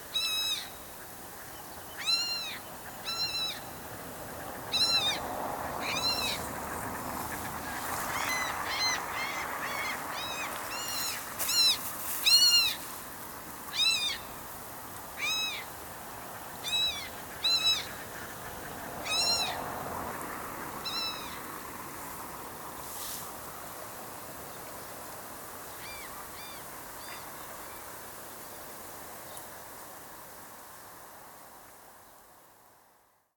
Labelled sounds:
Common Gull (Larus canus)
- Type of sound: alarm call, flight call
- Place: Estuário do Âncora, Caminha, Viana do Castelo, Portugal
- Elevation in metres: 0
- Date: 2022-01-16 10:50
- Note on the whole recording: traffic noise